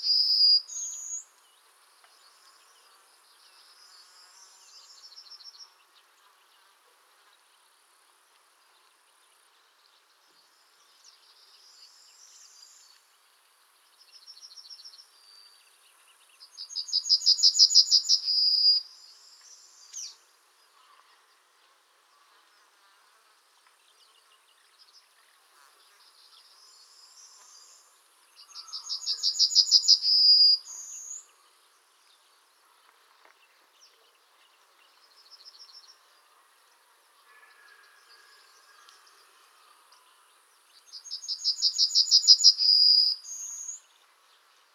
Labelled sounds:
Yellowhammer (Emberiza citrinella)
- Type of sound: song